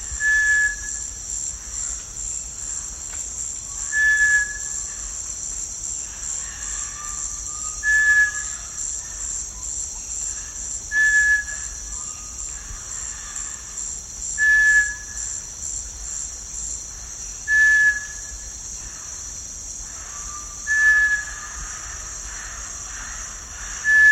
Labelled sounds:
Cinereous Tinamou (Crypturellus cinereus)
- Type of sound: song